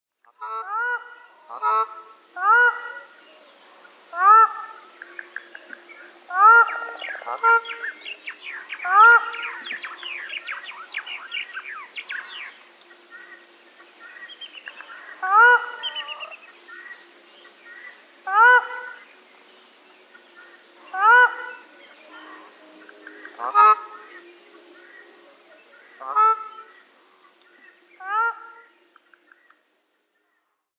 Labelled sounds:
South African Shelduck (Tadorna cana)
- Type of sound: call
- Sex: female, male
- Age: adult
- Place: City of Matlosana (near Hartbeesfontein), Southern DC, North West, South Africa
- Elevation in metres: 1500
- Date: 2021-08-22 06:00
- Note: Calling from small dam surrounded by fallow lands